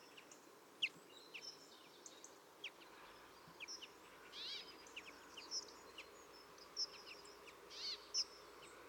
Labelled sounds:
Brambling (Fringilla montifringilla)
- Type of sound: flight call
- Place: Carneville, Manche, Normandie, France
- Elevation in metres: 80
- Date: 2020-11-07 09:00